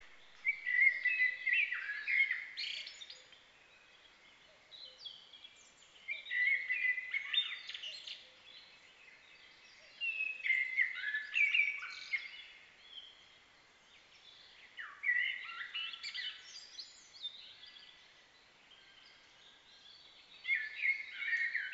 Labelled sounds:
Common Blackbird (Turdus merula)
- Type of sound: song
- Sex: male
- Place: Gornomariyskiy rayon, Mari El Republic, Russian Federation
- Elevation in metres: 80
- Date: 2013-04-27 04:00